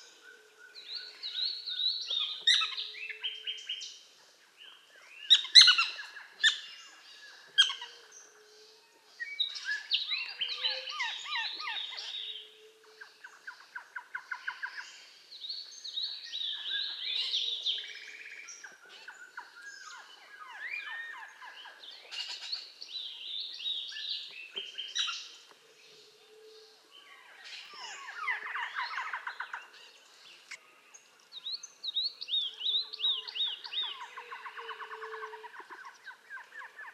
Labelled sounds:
Red-breasted Chat (Granatellus venustus)
- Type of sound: song